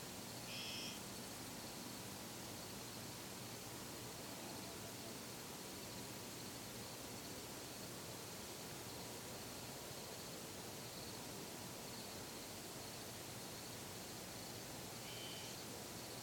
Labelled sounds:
Trumpeter Finch (Bucanetes githagineus)
- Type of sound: flight call, nocturnal flight call
- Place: Province de Boulemane, Fès-Meknès, Morocco
- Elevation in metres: 950
- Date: 2020-06-03 03:20